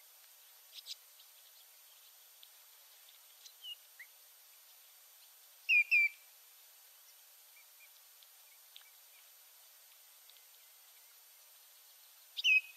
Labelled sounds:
Common Greenshank (Tringa nebularia)
- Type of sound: call